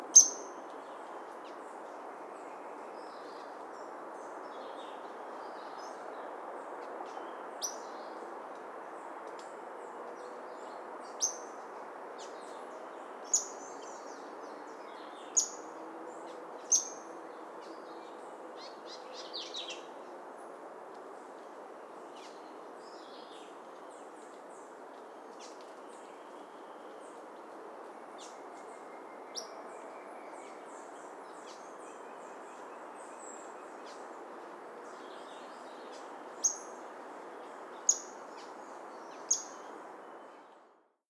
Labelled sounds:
Yellow-olive Flatbill (Tolmomyias sulphurescens)
- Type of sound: call
- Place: Metropolitan Park, Panama city, Panama
- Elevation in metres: 100
- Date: 2019-01-25 08:00